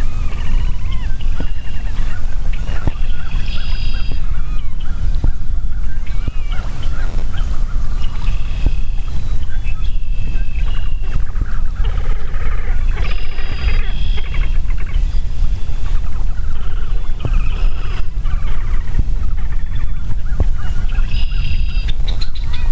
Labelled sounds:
Horned Grebe (Podiceps auritus)
- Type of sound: Multiple vocalizations by courting couple